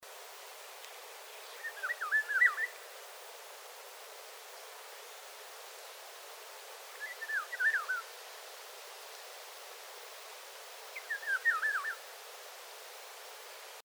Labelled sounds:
African Golden Oriole (Oriolus auratus)
- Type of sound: song
- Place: Coagri, Quinhámel, Biombo, Guinea-Bissau
- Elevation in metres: 10
- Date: 2019-03-11 15:00
- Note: Same bird as XC486774. Editing: High-pass filter, some amplification. Equipment: Olympus WS-822 digital recorder with internal microphone